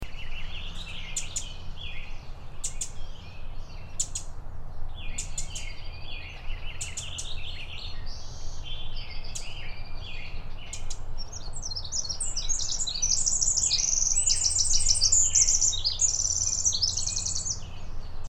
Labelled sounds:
Pacific Wren (Troglodytes pacificus)
- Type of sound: call, song
- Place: Swan Lake, Victoria, Vancouver Island, BC, Canada
- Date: 2013-04-14 08:48